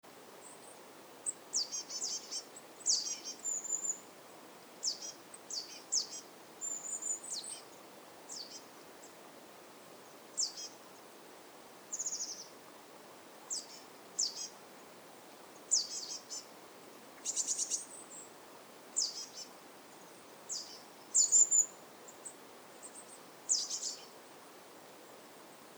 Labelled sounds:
Marsh Tit (Poecile palustris)
- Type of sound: call
- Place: Bobingen / Schwettinger -in Bayern, Germany
- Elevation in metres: 516
- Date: 2018-11-10